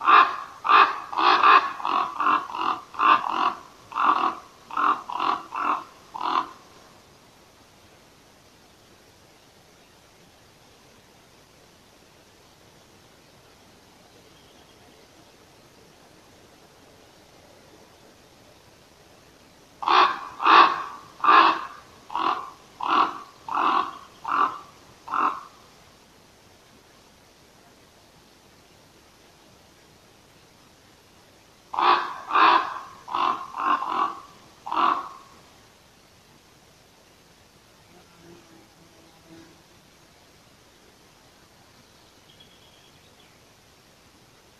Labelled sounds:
Northern Raven (Corvus corax)
- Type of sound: call